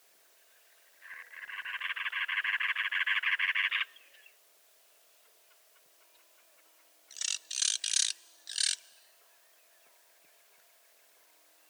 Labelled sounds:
Cactus Wren (Campylorhynchus brunneicapillus)